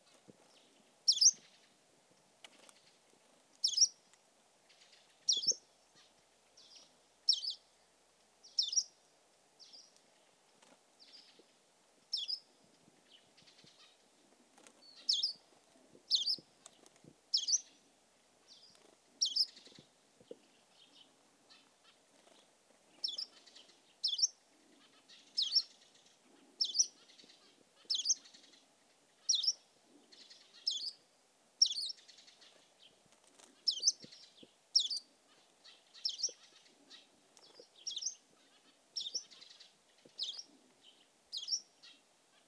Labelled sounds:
Hume's Leaf Warbler (Phylloscopus humei)
- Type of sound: call
- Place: Mankhan, Khovd, Mongolia
- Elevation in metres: 1300
- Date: 2018-09-23 07:00